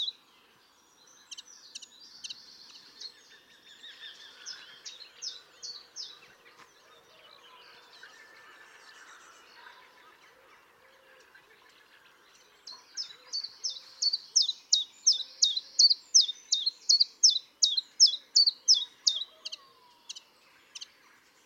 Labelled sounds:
Common Chiffchaff (Phylloscopus collybita)
- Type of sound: song